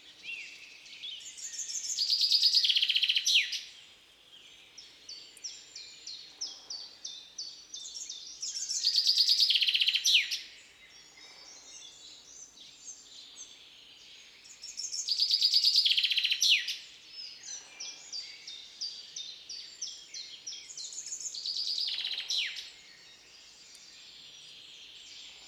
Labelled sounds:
Common Chaffinch (Fringilla coelebs)
- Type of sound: song